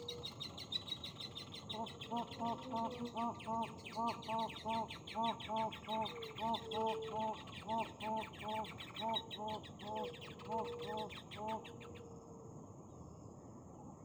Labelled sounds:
Rufescent Tiger Heron (Tigrisoma lineatum)
- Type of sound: song
- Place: Barão de Melgaço, Mato Grosso, Brazil
- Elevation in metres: 130
- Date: 2023-12-11 06:00